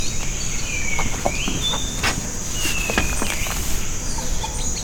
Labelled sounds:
Varzea Schiffornis (Schiffornis major)
- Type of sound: song
- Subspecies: major
- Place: Inkaterra Guides Field Station, Tambopata, Madre de Dios, Peru
- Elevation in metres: 200
- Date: 2019-09-16 07:00